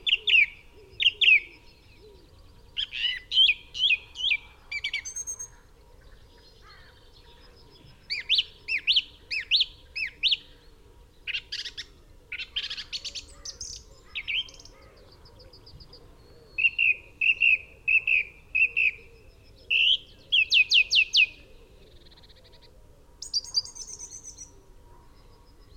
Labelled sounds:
Song Thrush (Turdus philomelos)
- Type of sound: song